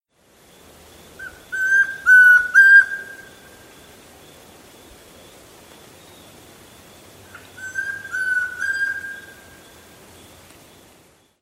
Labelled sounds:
Chestnut-crowned Antpitta (Grallaria ruficapilla)
- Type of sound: song
- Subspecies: ruficapilla
- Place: Unknown road, Santa Rosa de Cabal, Risaralda, Colombia
- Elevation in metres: 2100
- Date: 2018-08-22 09:30